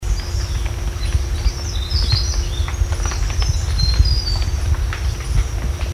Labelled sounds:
Solomons Robin (Petroica polymorpha)
- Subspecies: polymorpha